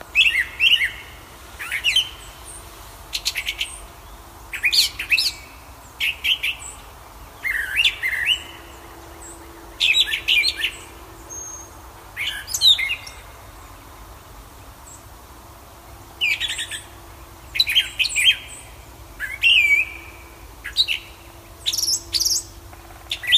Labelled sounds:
Brown Thrasher (Toxostoma rufum)
- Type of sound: song